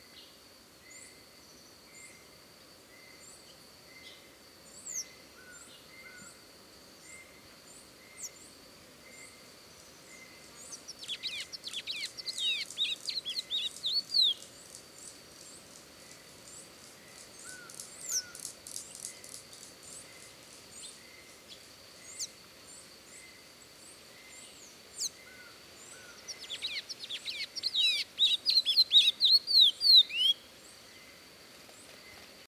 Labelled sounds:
Azure-shouldered Tanager (Thraupis cyanoptera)
- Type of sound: song